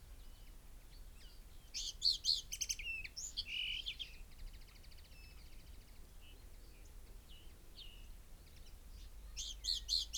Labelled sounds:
Common Linnet (Linaria cannabina)
- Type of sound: song